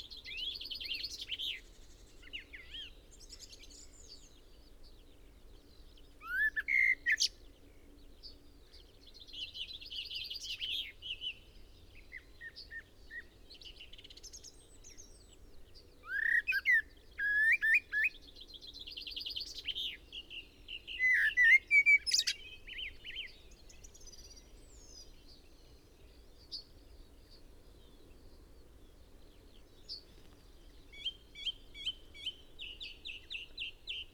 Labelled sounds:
Common Blackbird (Turdus merula)
- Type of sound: song